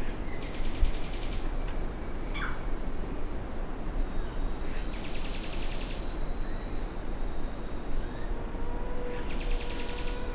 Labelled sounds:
Stresemann's Bristlefront (Merulaxis stresemanni)
- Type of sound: call